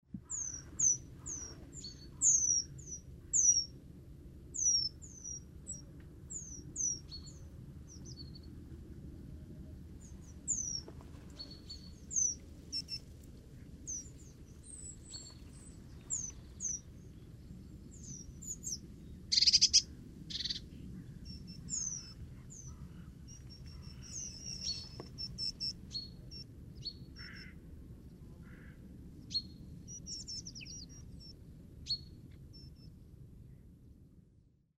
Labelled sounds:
Eurasian Penduline Tit (Remiz pendulinus)
- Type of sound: Three call types., call
- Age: juvenile
- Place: Kullens fyr, Skåne län, Sweden
- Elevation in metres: 50
- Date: 2019-07-18 07:00
- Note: Flock resting very briefly in a small tree at a migration watch point; subsequently 6 birds (at least 4 juvs) ascends steeply in tight formation and disappears high over the headland, heading W to sea. Except for usual high, drawn-out "sweeoo" at the beginning, a short, slightly electric type can be heard at 00:13 (doubled), 00:21 and when the flock takes off at 00:25. Another (probably a short version of the "sweeoo" call) can be heard at 00:14, 00:16 and 00:22